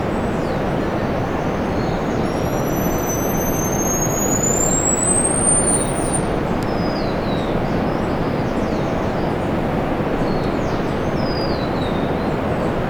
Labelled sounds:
Barred Fruiteater (Pipreola arcuata)
- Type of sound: song
- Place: Chakone, La Paz, BO, Bolivia
- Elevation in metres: 3050
- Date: 2006-10-06 06:19